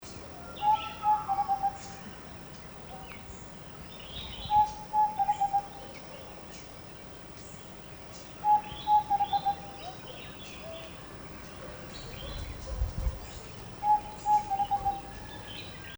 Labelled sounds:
Indian Scimitar Babbler (Pomatorhinus horsfieldii)
- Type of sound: call
- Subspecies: horsfieldii
- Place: Mahabaleshwar, Satara, Maharashtra, India
- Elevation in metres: 1300
- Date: 2010-11-14 07:59